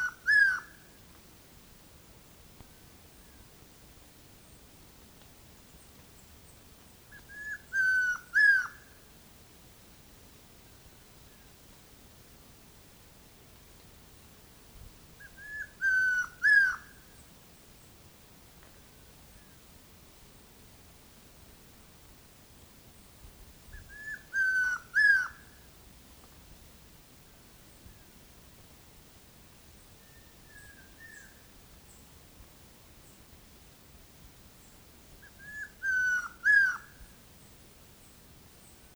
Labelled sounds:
Chestnut-crowned Antpitta (Grallaria ruficapilla)
- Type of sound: song